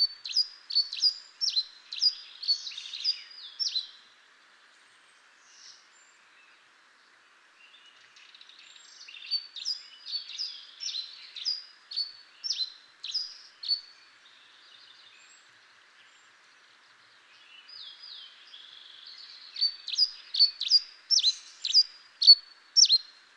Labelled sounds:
Patagonian Sierra Finch (Phrygilus patagonicus)